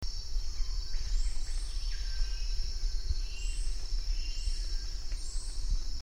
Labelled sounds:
Zimmer's Flatbill (Tolmomyias assimilis)
- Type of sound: song
- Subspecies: examinatus
- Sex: male
- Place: Presidente Figueiredo, Amazonas, Brazil
- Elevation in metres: 40
- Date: 2010-09-30 08:30